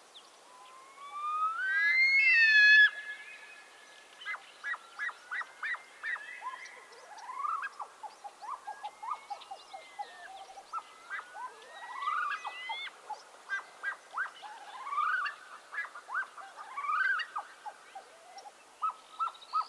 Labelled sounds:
Altai Snowcock (Tetraogallus altaicus)